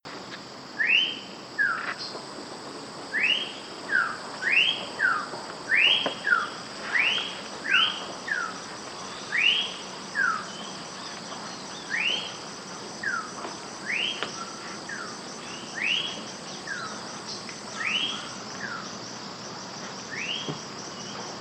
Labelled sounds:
Orange-backed Troupial (Icterus croconotus)
- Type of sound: song
- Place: Limoncocha, Sucumbios province, Ecuador
- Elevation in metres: 300
- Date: 2012-02-13 15:30
- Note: Natural vocalization. Two birds seen but only one singing. Wet scrubby habitat next to the lake